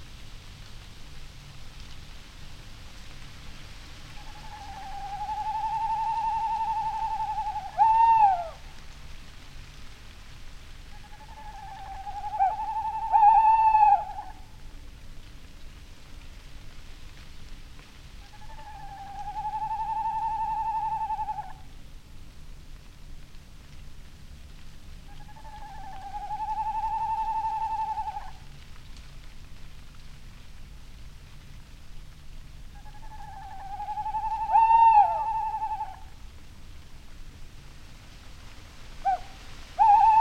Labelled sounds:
Tawny Owl (Strix aluco)
- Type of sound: call